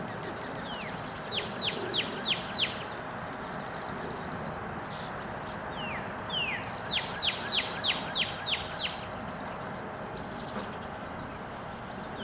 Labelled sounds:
Northern Cardinal (Cardinalis cardinalis)
- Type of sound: call